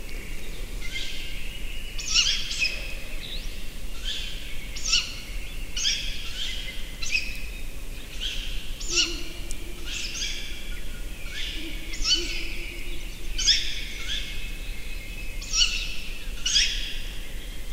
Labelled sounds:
Ural Owl (Strix uralensis)
- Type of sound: begging call
- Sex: male
- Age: adult, juvenile
- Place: Uppland, Sweden
- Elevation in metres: 30
- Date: 2020-06-25 01:31
- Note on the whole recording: Clearly juvenile Strix aluco or Strix uralensis, but which one? I cannot tell juvenile calls of the two species apart, can anyone? Help needed! Earlier in the spring adult Strix uralensis was heard nearby, but adult Strix aluco was also heard quite some distance from there. Adult Strix uralensis is heard 00:08, but that's no guarantee what's heard is juvenile Strix uralensis. The barks heard 00:02.5, 00:17.6, 00:21.3, 00:25.1, 00:31.3, 00:45.8, 00:51.0, 01:05.6, 01:12.3, 01:17.8, 01:22.0, 01:26.4, 01:31.5, 01:34.3 later transcends into more easily recognisable Roe deer (Capreolus capreolus) barks. The juveniles heard are not the same ones as the ones heard in XC571521